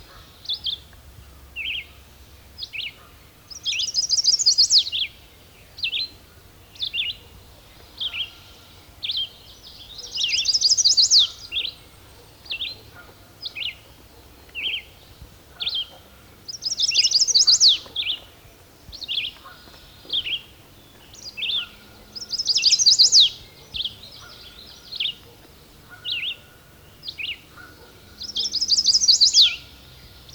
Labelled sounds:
Chestnut-sided Warbler (Setophaga pensylvanica)
- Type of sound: song